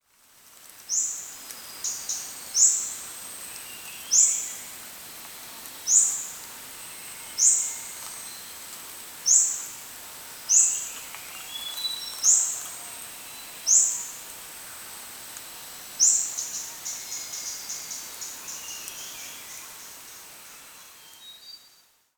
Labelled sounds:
Scarlet-backed Flowerpecker (Dicaeum cruentatum)
- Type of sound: flight call, song
- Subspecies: cruentatum
- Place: Khlong Yee Substation, Khlong Saeng Wildlife Sanctuary, Suratthani Province, Thailand
- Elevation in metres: 100
- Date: 2016-05-05 06:45